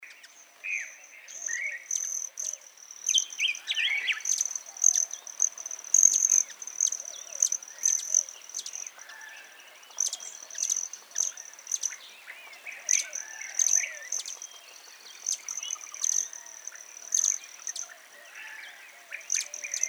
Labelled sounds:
Broad-tailed Hummingbird (Selasphorus platycercus)
- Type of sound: call
- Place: Portal, Arizona, United States
- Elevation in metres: 1400
- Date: 2009-05-13 05:13